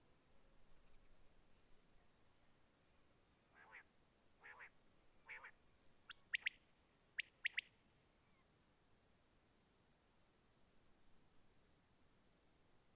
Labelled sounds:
Common Quail (Coturnix coturnix)
- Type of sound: call
- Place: Pallars Jussà (near La Torre de Cabdella), Lleida, Catalunya, Spain
- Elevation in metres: 1500
- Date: 2020-07-23 09:00